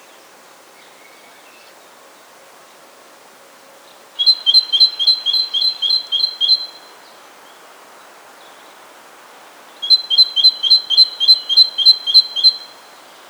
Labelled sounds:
Great Tit (Parus major)
- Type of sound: song